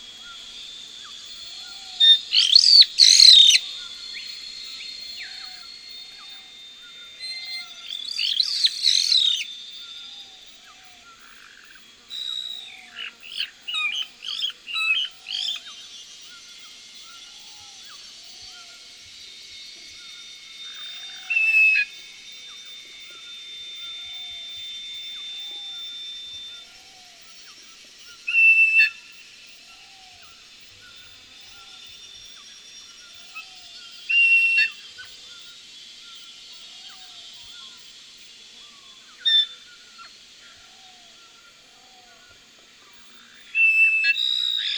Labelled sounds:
White-bellied Parrot (Pionites leucogaster)
- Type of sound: call